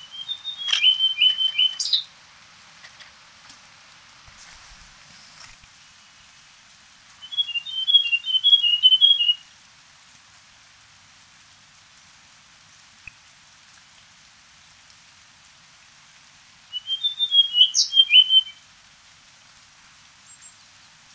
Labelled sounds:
Chinese Blue Flycatcher (Cyornis glaucicomans)
- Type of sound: song